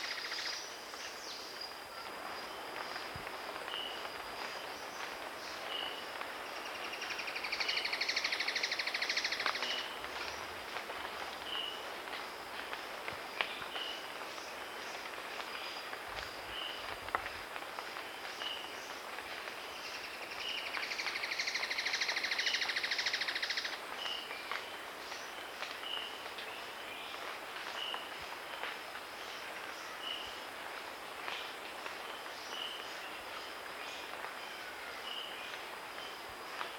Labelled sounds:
Alagoas Foliage-gleaner (Philydor novaesi)